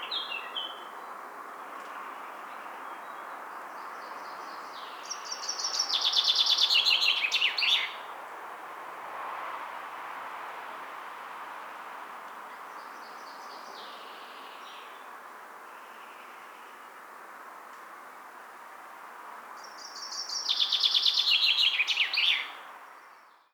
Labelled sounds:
Common Chaffinch (Fringilla coelebs)
- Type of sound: song